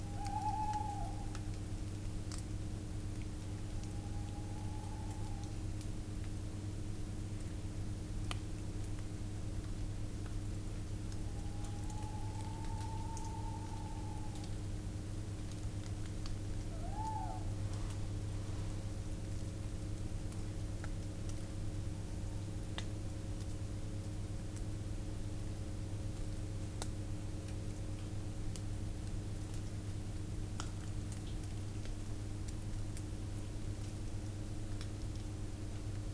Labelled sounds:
Tawny Owl (Strix aluco)
- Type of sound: call